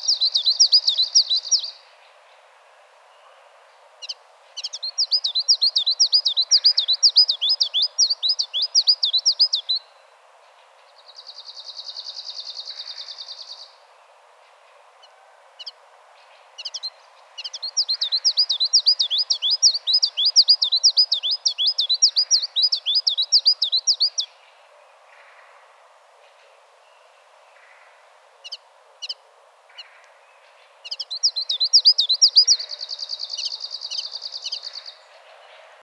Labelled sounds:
Common Chiffchaff (Phylloscopus collybita)
- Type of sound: song